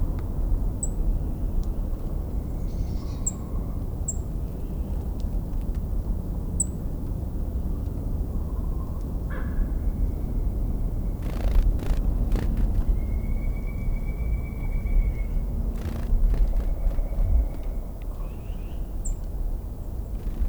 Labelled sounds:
Carolina Chickadee (Poecile carolinensis)
- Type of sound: call
- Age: adult
- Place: Stony Man Overlook, SNP, Page County, Virginia, United States
- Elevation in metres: 950
- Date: 2024-02-06 10:42